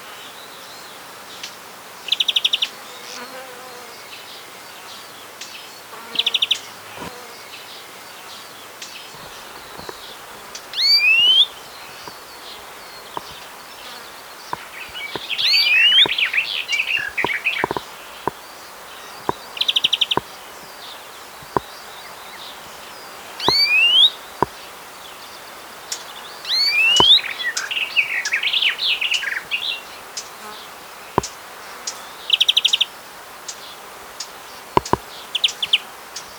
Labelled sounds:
European Greenfinch (Chloris chloris)
- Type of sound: call